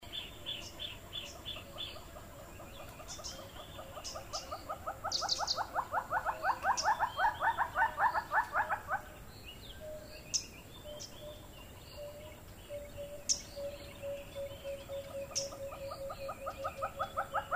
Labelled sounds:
Southern Yellow-billed Hornbill (Tockus leucomelas)
- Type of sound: call
- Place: Hoedspruit, South Africa
- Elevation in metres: 523
- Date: 2008-12-22 05:45